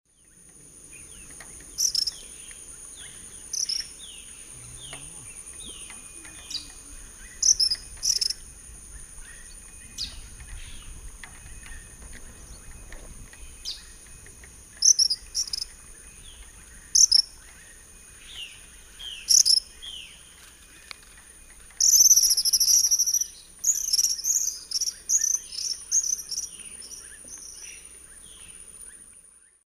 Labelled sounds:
Tropical Kingbird (Tyrannus melancholicus)
- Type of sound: call
- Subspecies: melancholicus
- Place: Orellana: 'Yuturi Lodge', s-bank Río Napo, Ecuador
- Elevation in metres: 220